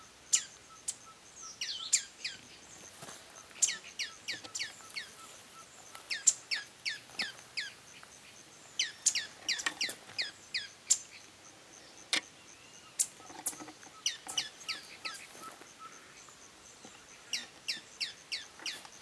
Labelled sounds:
Pearly-vented Tody-Tyrant (Hemitriccus margaritaceiventer)
- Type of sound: alarm call
- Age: adult
- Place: Porto Franco, Maranhão Ecopousada Brasil, Brazil
- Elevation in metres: 280
- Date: 2022-12-04 8:54
- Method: in the hand